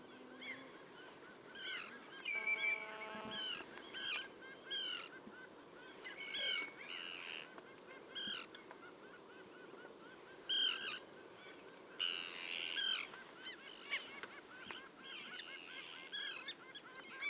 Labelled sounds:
Common Tern (Sterna hirundo)